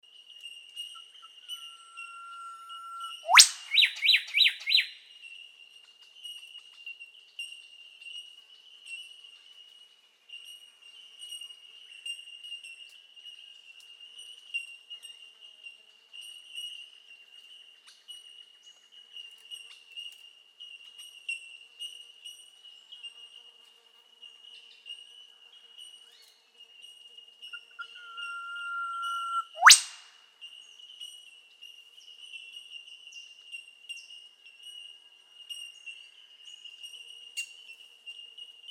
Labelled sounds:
Eastern Whipbird (Psophodes olivaceus)
- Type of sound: call, song
- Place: Blue Mountains National Park, New South Wales, Australia
- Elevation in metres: 750
- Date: 2014-11-07 09:00
- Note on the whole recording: Close-up recording of a pair of Eastern Whipbirds. First the male and then the female responds, almost next to the microphone. This excerpt was gathered from a 14hr long recording where I left my microphones unattended in the Jamison Valley, Blue Mountains. I was no where near at the time. This particular area of the Jamison Valley where I left my microphones is covered in wet sclerophyll forest and is bellow the Narrow Neck Plateau a few hundred metres above. It is bordered by warm-temperate rainforest and dry sclerophyll forest